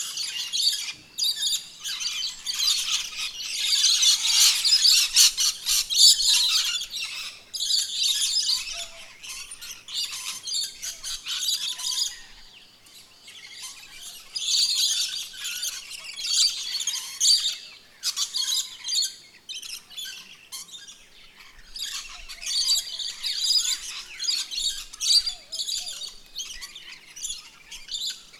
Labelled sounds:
Red-collared Lorikeet (Trichoglossus rubritorquis)
- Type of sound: call